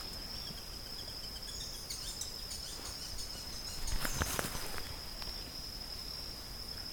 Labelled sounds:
Red-stained Woodpecker (Veniliornis affinis)
- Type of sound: song
- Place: Porto Franco, Maranhão Ecopousada Brasil, Brazil
- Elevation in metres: 280
- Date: 2023-07-13 7:56